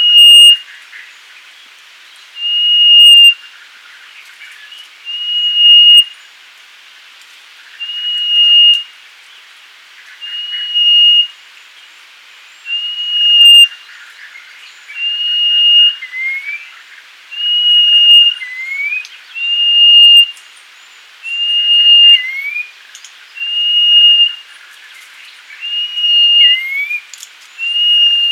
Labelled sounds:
Winifred's Warbler (Scepomycter winifredae)
- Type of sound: call